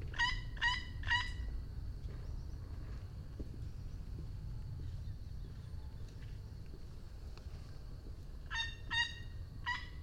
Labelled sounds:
Plate-billed Mountain Toucan (Andigena laminirostris)
- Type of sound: song